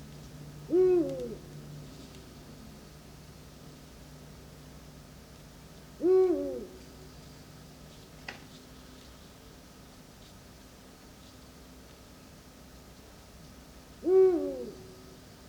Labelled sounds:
Eurasian Eagle-Owl (Bubo bubo)
- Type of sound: song